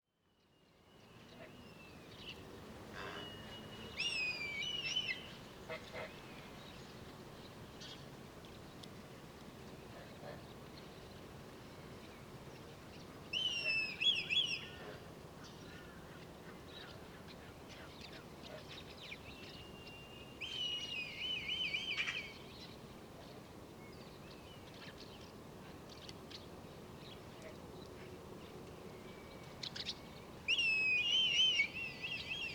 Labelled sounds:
Red Kite (Milvus milvus)
- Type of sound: call, flight call
- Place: La Moraña (near Tornadizos de Arévalo), Ávila, Castilla y León, Spain
- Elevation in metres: 850
- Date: 2022-12-06 13:30